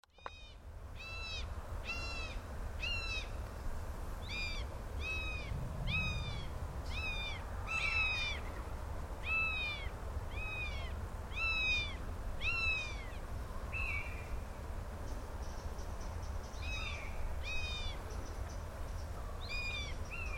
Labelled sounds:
Common Buzzard (Buteo buteo)
- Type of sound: call, flight call
- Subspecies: buteo
- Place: Sisalde, Ames, A Coruña, Galicia, Spain
- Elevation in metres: 30
- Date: 2014-08-08 13:00